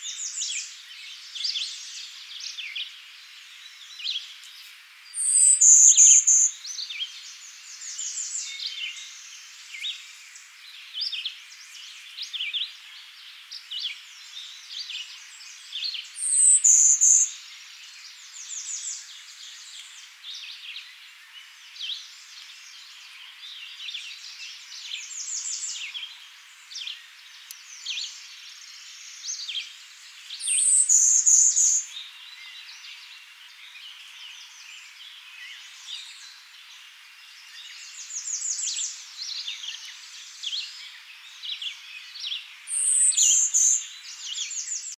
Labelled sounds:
Golden-winged Warbler (Vermivora chrysoptera)